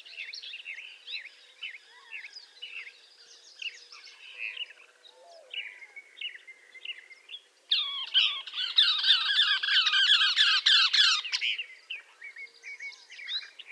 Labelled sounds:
Cassin's Kingbird (Tyrannus vociferans)
- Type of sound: call